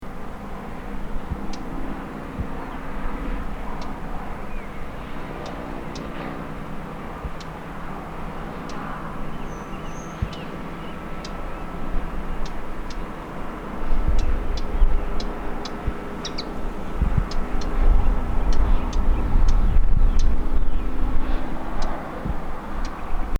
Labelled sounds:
Marsh Warbler (Acrocephalus palustris)
- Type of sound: call
- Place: East Lindsey District (near Dalderby), Lincolnshire, England, United Kingdom
- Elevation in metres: 20
- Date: 2014-05-21 21:00
- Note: calls from bird in habitat Exact location of recording has not been entered as potential rare breeding bird but in same river valley